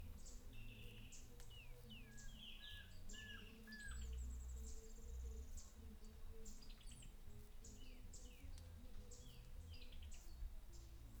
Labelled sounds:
Masked Trogon (Trogon personatus)
- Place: Villamaría, Caldas, Colombia
- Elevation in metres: 2500
- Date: 2021-02-25 07:30